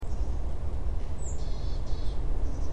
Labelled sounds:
Willow Tit (Poecile montanus)
- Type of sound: call
- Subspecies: kleinschmidti
- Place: Bagmere Nature Reserve, Cheshire, United Kingdom
- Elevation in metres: 70
- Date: 2018-02-24 14:00